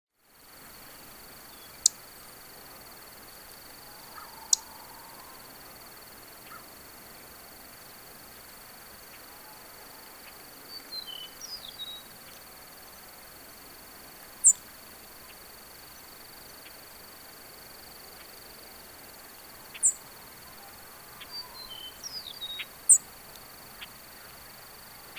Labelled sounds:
Savannah Sparrow (Passerculus sandwichensis)
- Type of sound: call
- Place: River Lakes Conservation Area near Viera, Brevard Co, Florida, United States
- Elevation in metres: 0
- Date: 2018-11-29 07:16
- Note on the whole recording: a few types of calls, one on fence